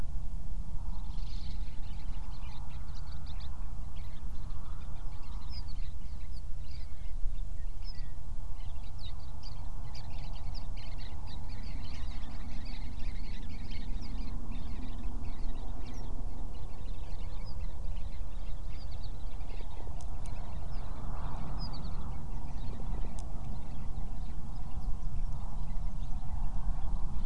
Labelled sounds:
Chestnut-collared Longspur (Calcarius ornatus)
- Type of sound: flight call
- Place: Sonoita, Santa Cruz County, Arizona, United States
- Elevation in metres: 1400
- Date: 2019-02-25 07:00